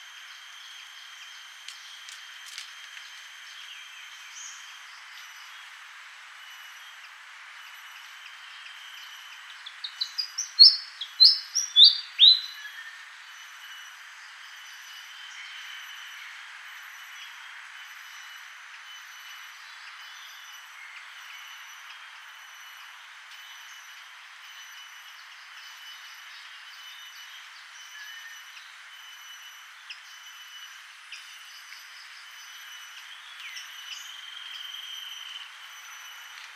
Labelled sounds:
Malaysian Pied Fantail (Rhipidura javanica)